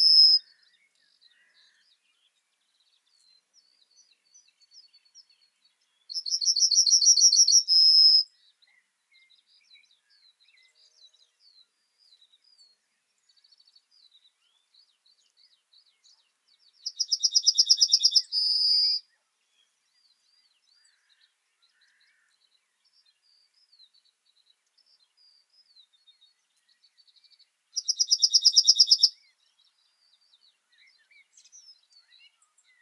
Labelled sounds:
Yellowhammer (Emberiza citrinella)
- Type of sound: song